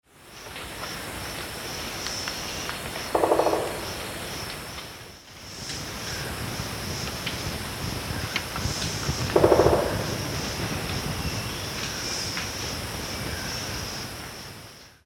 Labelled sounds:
Crimson-bellied Woodpecker (Campephilus haematogaster)
- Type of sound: drumming
- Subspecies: haematogaster
- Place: Morona-Santiago: w-slope Cord. de Cutucú, Ecuador
- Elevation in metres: 1380
- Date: 2002-08-18 7:10